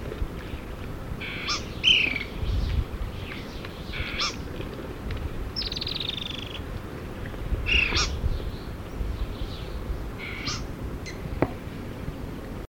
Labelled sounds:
Streak-headed Woodcreeper (Lepidocolaptes souleyetii)
- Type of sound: call